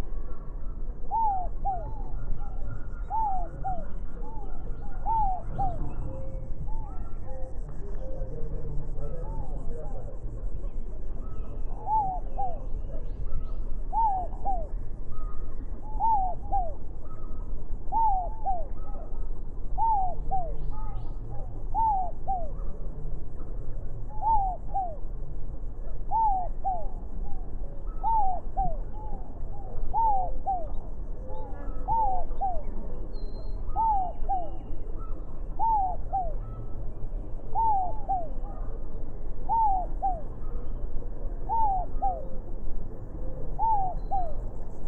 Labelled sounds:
Inca Dove (Columbina inca)
- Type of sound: song